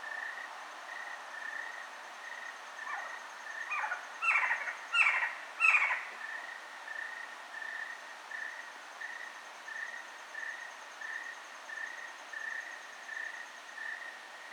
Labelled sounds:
Eastern Screech Owl (Megascops asio)
- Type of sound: alarm call